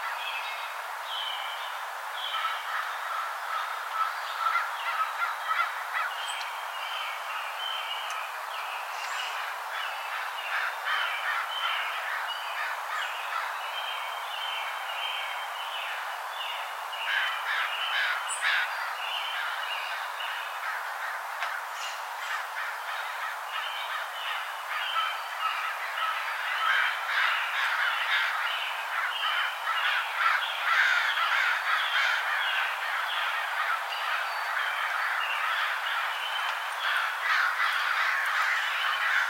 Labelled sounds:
American Crow (Corvus brachyrhynchos)
- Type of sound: call